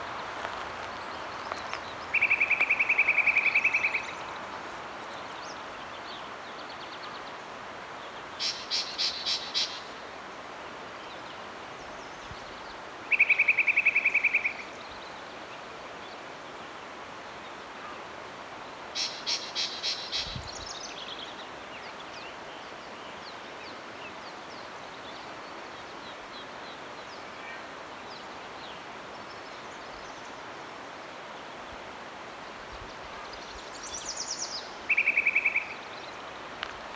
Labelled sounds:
Yellow-breasted Chat (Icteria virens)
- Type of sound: song